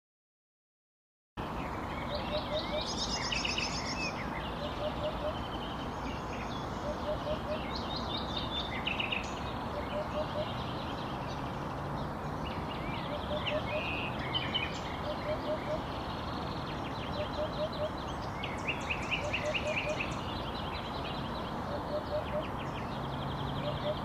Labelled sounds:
Eurasian Hoopoe (Upupa epops)
- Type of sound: song